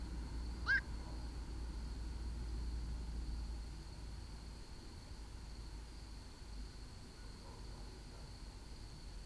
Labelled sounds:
Black-crowned Night Heron (Nycticorax nycticorax)
- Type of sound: nocturnal flight call
- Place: Elorrio, Bizkaia., Spain
- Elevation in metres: 240
- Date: 2023-05-01 00:54
- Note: No edits. West wind F2, low clouds, raining fron time to time. 12ºC